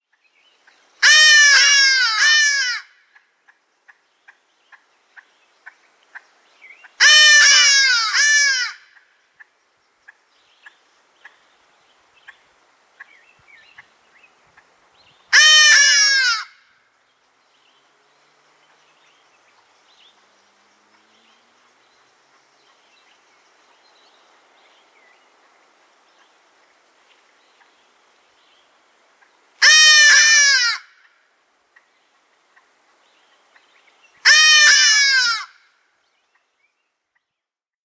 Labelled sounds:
Hadada Ibis (Bostrychia hagedash)
- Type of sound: call, duet
- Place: Port Alfred, Western District, Eastern Cape, South Africa
- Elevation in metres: 0
- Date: 2021-06-13 15:42
- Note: Birds perched on top o a pole in suburban area, calling